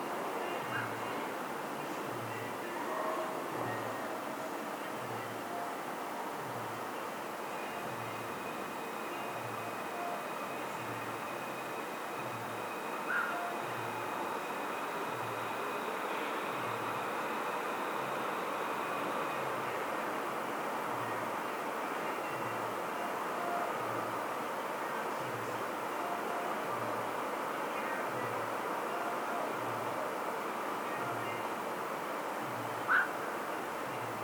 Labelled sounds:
Black-crowned Night Heron (Nycticorax nycticorax)
- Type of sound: call, flight call, nocturnal flight call
- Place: Montpellier, Hérault, Occitanie, France
- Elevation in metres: 30
- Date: 2020-04-07 22:08